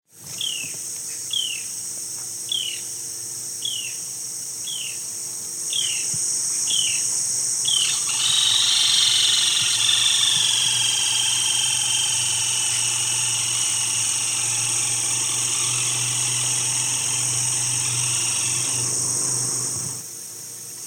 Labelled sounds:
Rufous-sided Crake (Laterallus melanophaius)
- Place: Rioja, San Martin, Peru
- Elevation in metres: 800
- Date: 2005-07-29 17:30